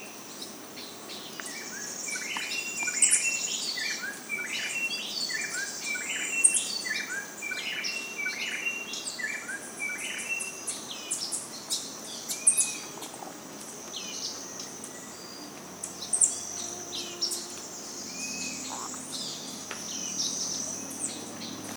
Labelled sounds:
Grey-breasted Wood Wren (Henicorhina leucophrys)
- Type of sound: song